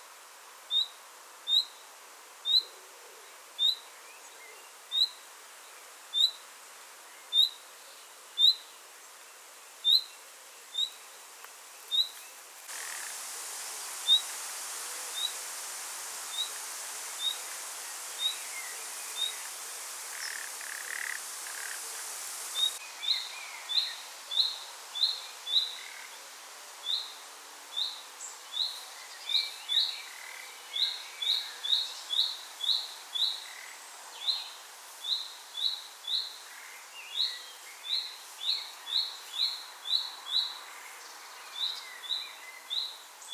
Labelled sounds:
Common Nightingale (Luscinia megarhynchos)